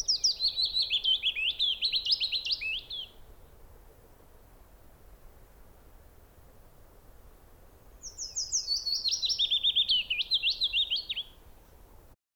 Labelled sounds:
Willow Warbler (Phylloscopus trochilus)
- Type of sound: song